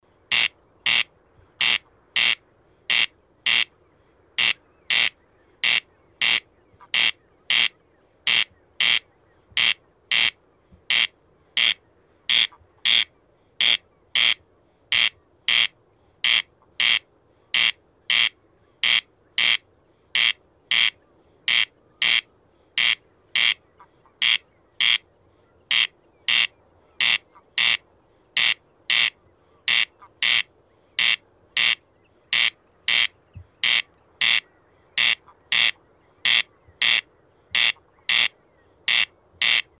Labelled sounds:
Corn Crake (Crex crex)
- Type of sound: song
- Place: Voksa, Möre og Romsdal, Norway
- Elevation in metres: 15
- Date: 2011-06-07